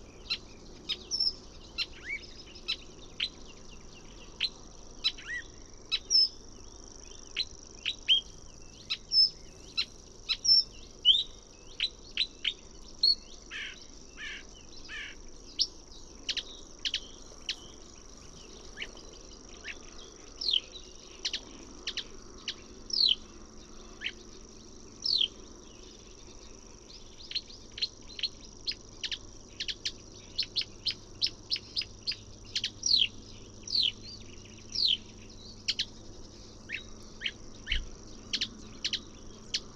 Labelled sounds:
Marsh Warbler (Acrocephalus palustris)